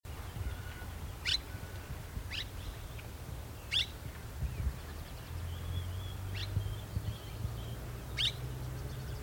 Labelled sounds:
Red-rumped Swallow (Cecropis daurica)
- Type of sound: call
- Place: General Kolevo, Dobrich-Selska, Dobrich Province, Bulgaria
- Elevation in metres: 0
- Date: 2012-05-01 10:00
- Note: 2 birds flying by